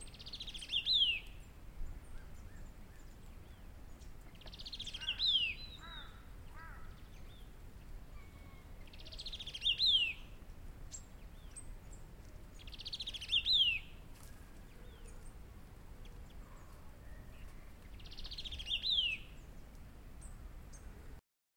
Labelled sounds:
Streaked Laughingthrush (Trochalopteron lineatum)